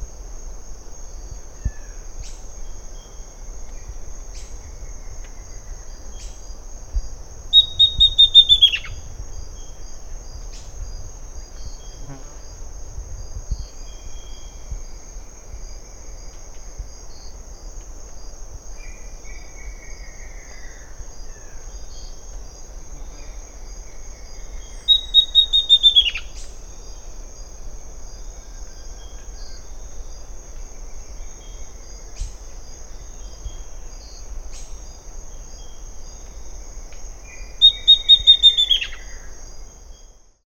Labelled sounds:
Southern Chestnut-tailed Antbird (Sciaphylax hemimelaena)
- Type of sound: song